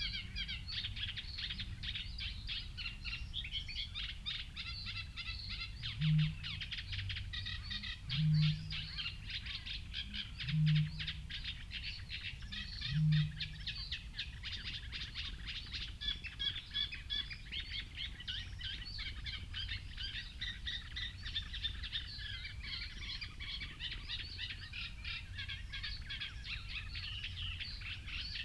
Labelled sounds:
Eurasian Bittern (Botaurus stellaris)
- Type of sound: song